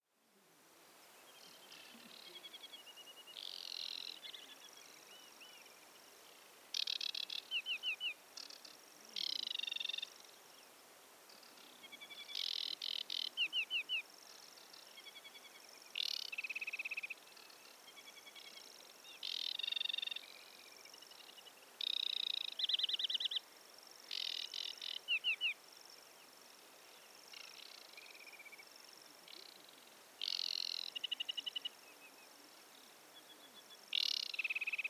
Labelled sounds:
Aquatic Warbler (Acrocephalus paludicola)
- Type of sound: song
- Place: Lawki Swamp, Biebrzanski NP, Gmina Trzcianne (near Stójka), moniecki, podlaskie, Poland
- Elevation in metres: 160
- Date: 2021-05-21 20:15